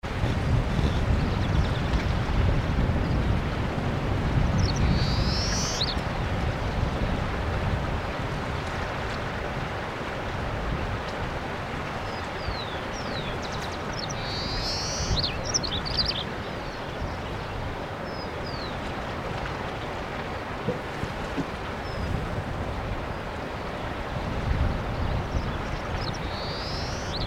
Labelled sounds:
Paramo Pipit (Anthus bogotensis)
- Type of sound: call
- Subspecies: bogotensis
- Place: Papallacta, Ecuador
- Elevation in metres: 314
- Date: 2008-07-19 08:00